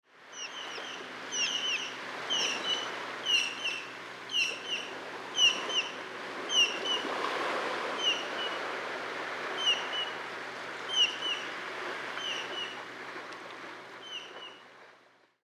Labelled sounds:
Beach Kingfisher (Todiramphus saurophagus)
- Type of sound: call
- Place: Waigeo, Raja Ampat Islands, West Papua, Indonesia
- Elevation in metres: 750
- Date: 2014-12-27 12:56